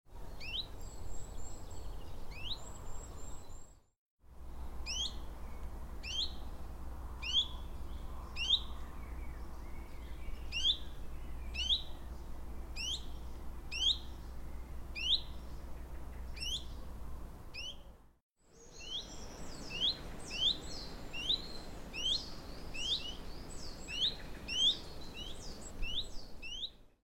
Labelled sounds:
Common Chiffchaff (Phylloscopus collybita)
- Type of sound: call
- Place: Ireland, Ards and North Down, Northern Ireland, United Kingdom
- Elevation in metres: 60
- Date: 2020-05-25 09:00
- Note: This is a set of calls from three different recordings (the last clip actually contains calls from a pair of Chiffchaffs). To compare these Chiffchaff calls with the equivalent calls from Willow Warbler, click here: XC560316. The calls are all from the spring (recorded in March, April and May). After listening to calls of autumn Chiffchaffs, I feel that there is a minor difference in the quality of the sound. Spring calls have more 'oomph' and are less 'innocent' than calls I hear in autumn. By way of a crude demonstration, I actually thought that the middle set of calls in the clip (recorded on 25 May 2020) came from a Chaffinch! The loudness and emphatic quality initially wrong-footed me. I would not expect that to happen in autumn, when a Chiffchaff's calls always strike me as plaintive and coming from a small warbler, although they are not feeble - and can be quite strident, especially from a freshly-arrived migrant on migration